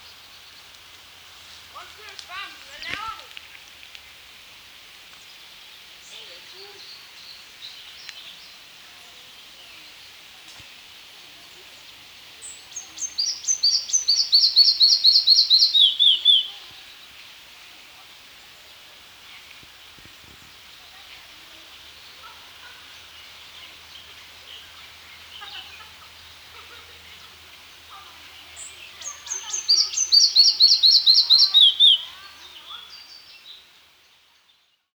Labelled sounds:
Red-breasted Flycatcher (Ficedula parva)